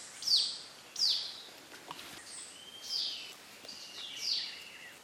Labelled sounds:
Black-throated Antbird (Myrmophylax atrothorax)
- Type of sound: alarm call
- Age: adult
- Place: Feliz Natal, Fazenda Bahia, Mato Grosso, Brazil
- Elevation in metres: 360
- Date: 2023-02-22 10:05
- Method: in the hand